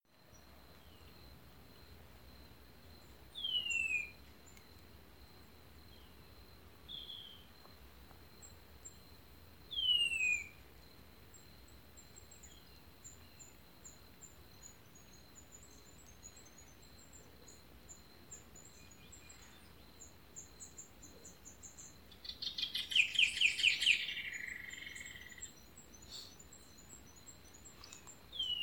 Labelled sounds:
Black-winged Saltator (Saltator atripennis)
- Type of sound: song
- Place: Reserva La Romera, Sabaneta, Antioquia, Colombia
- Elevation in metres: 1900
- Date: 2018-03-19 08:30